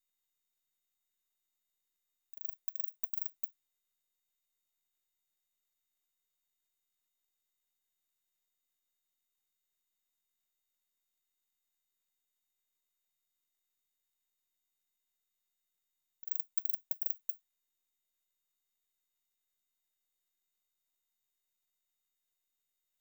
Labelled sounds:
Alpine Saw Bush-cricket (Barbitistes obtusus)
- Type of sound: calling song